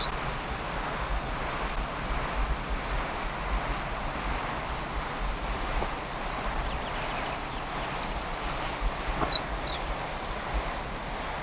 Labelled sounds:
Boulder Finch (Idiopsar brachyurus)
- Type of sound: call